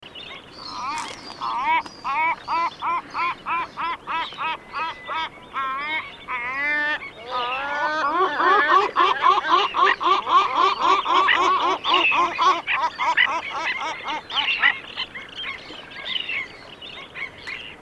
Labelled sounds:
Yellow-footed Gull (Larus livens)
- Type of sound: call
- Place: Obsidian Butte, Salton Sea, Imperial Co., California, United States
- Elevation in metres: -70
- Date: 2014-08-30 18:20